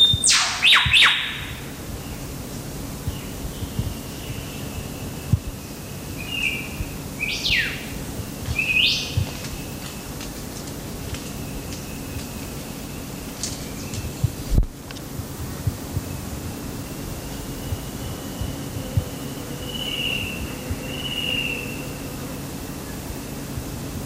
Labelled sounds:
Black-faced Monarch (Monarcha melanopsis)
- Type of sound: song